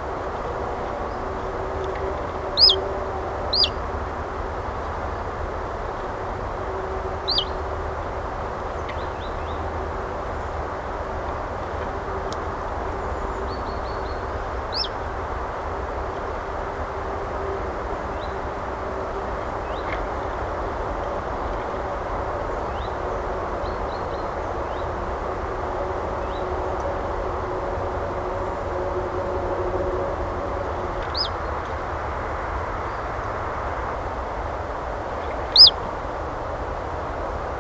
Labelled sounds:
Common Chiffchaff (Phylloscopus collybita)
- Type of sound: call